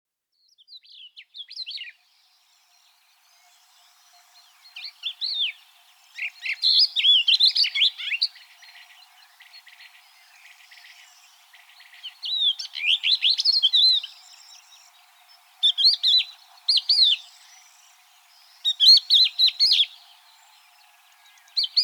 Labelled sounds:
Thekla's Lark (Galerida theklae)
- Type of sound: imitation, song
- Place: Monfragüe, Extremadura, Spain
- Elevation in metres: 280
- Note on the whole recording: from:"Extremadura", 2011, Rombout de Wijs